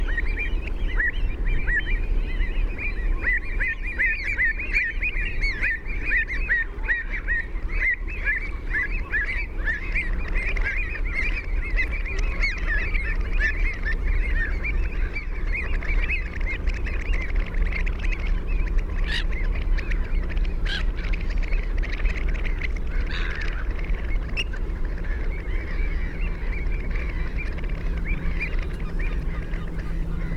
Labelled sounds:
Pied Avocet (Recurvirostra avosetta)
- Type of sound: alarm call, call
- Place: Suffolk Coastal District (near Gedgrave), Suffolk, England, United Kingdom
- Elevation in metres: 0
- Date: 2000-04-27 05:30